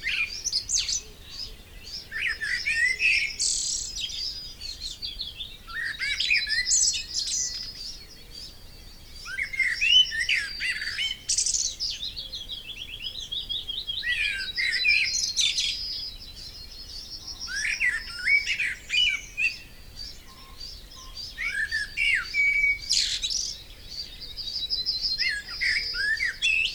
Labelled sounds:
Willow Warbler (Phylloscopus trochilus)